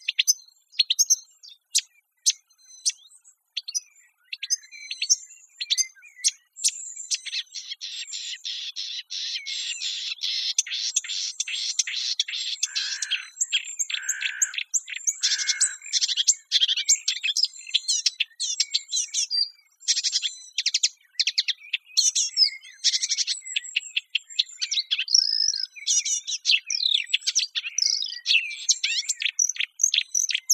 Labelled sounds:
Marsh Warbler (Acrocephalus palustris)
- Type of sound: song